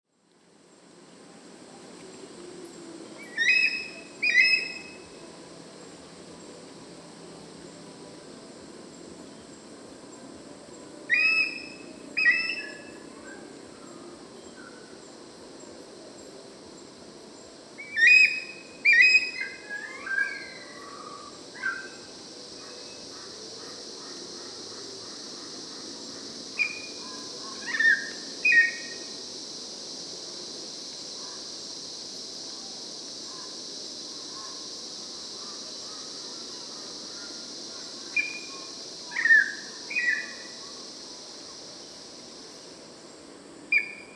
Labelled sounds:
Dusky Megapode (Megapodius freycinet)
- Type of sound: song
- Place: Lake Tolire Besar, Ternate, Indonesia
- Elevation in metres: 30
- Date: 2015-01-01 16:56